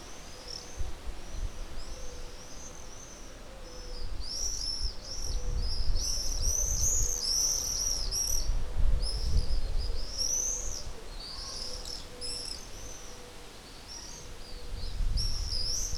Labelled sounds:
Common Swift (Apus apus)
- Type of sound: flight call